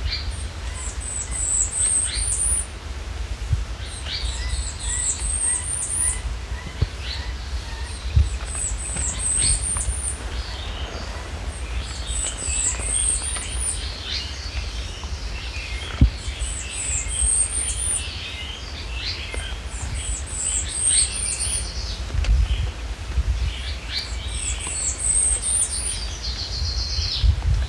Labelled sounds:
Tanager Finch (Oreothraupis arremonops)
- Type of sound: song